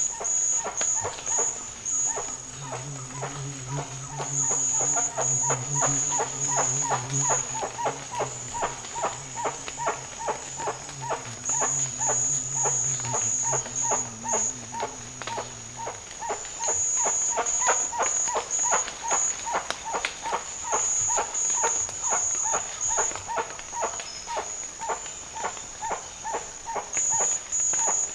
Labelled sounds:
Spix's Guan (Penelope jacquacu)
- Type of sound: call